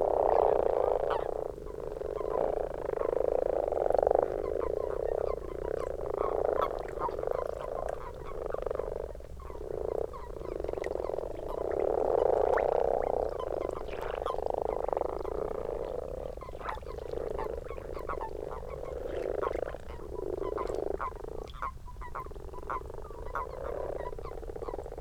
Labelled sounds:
Common Frog (Rana temporaria)
- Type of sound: advertisement call